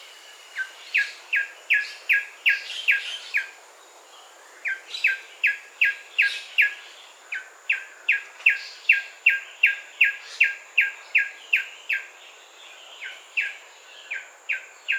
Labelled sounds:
Pin-striped Tit-Babbler (Mixornis gularis)
- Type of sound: call
- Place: Bukit Batok Nature Park, Singapore
- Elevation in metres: 50
- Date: 2019-06-29 08:00